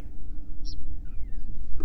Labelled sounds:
Blyth's Pipit (Anthus godlewskii)
- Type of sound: flight call
- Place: Ulaanbaatar, Xan-Uul, Ulaanbaatar, Mongolia
- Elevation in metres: 1500
- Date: 2023-06-06 05:20